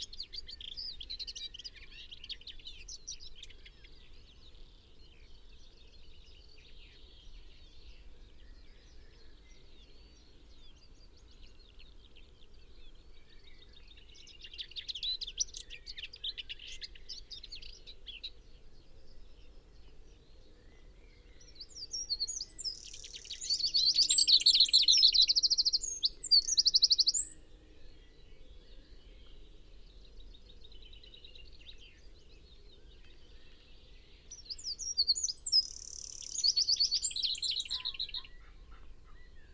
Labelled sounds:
Lesser Whitethroat (Curruca curruca)
- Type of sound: song